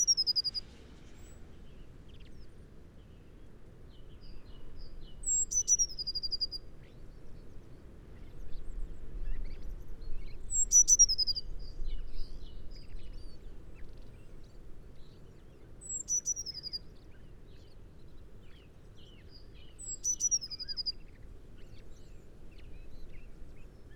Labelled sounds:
Eurasian Blue Tit (Cyanistes caeruleus)
- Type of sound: call
- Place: Ryedale District (near Helperthorpe), North Yorkshire, England, United Kingdom
- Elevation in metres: 80
- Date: 2018-02-20 07:21
- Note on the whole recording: Blue tit call ... song ... not filtered ... parabolic ... background noise